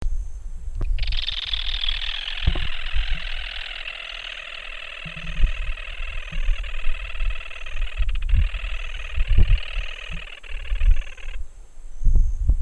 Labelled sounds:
Grey-breasted Crake (Laterallus exilis)
- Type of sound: song
- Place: Ramal Seringal Cachoeira, Xapuri, Acre, Brazil
- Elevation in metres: 260
- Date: 2013-06-23 15:00